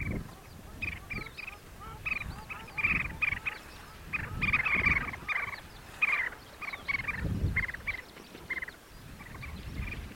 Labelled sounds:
Pallas's Sandgrouse (Syrrhaptes paradoxus)
- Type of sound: call, flight call
- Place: Baatsagaan, Bayankhongor, Mongolia
- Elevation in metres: 1300
- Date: 2017-05-26 09:00